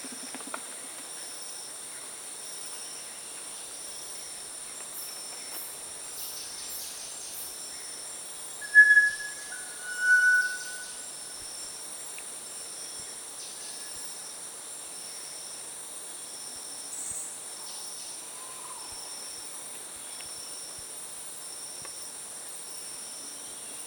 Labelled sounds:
Bornean Black Magpie (Platysmurus aterrimus)